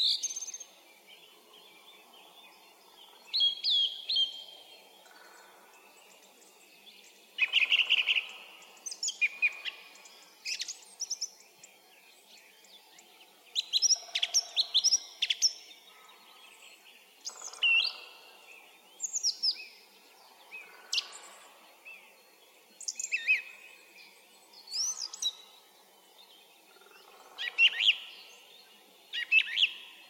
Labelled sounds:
Song Thrush (Turdus philomelos)
- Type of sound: call